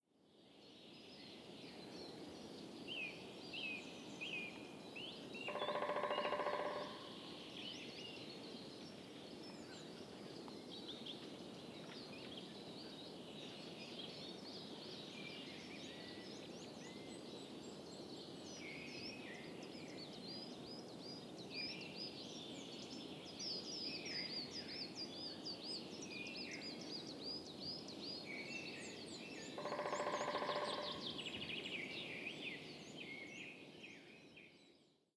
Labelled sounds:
Eurasian Three-toed Woodpecker (Picoides tridactylus)
- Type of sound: drumming
- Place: Gemeinde Dünserberg (near Dünserberg), Feldkirch District, Vorarlberg, Austria
- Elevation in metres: 1600
- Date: 2024-04-05 09:30